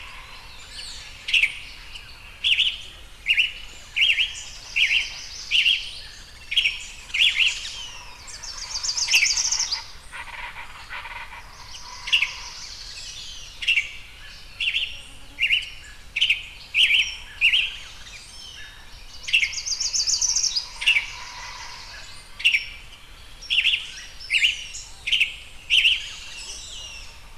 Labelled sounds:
Flame-colored Tanager (Piranga bidentata)
- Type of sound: song
- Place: La Maria, Colima, Mexico
- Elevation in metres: 1200
- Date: 2002-03-27 11:00
- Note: ID certainty 100%. (Archiv. tape 142 side B track 44 seq. A)